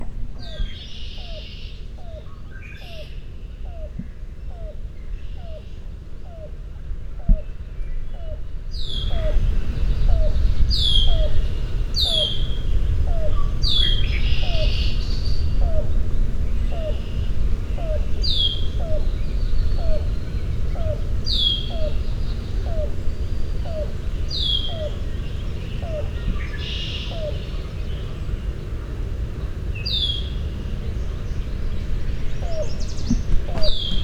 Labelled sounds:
Yellow-billed Cuckoo (Coccyzus americanus)
- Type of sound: song
- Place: Liberty Marsh on Oil City Rd., Warwick, Orange County, New York, United States
- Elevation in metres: 220
- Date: 2020-06-04 11:00
- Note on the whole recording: Unmodified recording of unseen bird in trees lining cattail marsh near the Wallkill River at the border of New York and New Jersey. Some confusion about the Yellow Warbler, one of the background species, since it is usually Setophaga petechia in American publications. Other birds noted in marsh that day included brown-plumaged Sandhill Crane that appeared to be nesting, Green Heron, Marsh Wren, Common Gallinule and American Coots, Field and Song Sparrows, Indigo Bunting, Orchard Oriole and Red-eyed Vireo. A Black Bear was also present